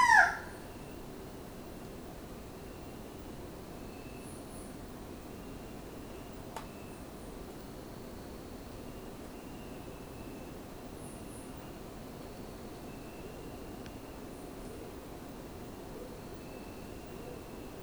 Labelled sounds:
Black-banded Owl (Strix huhula)
- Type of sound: call